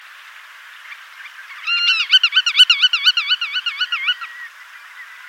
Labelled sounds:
Black-tailed Godwit (Limosa limosa)
- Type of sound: call
- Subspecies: islandica
- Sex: male
- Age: adult
- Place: Slettnes wetland, Karlsøy, Troms, Norway
- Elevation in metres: 20
- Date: 2019-05-19 06:00
- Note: Wetland area, F4 Telinga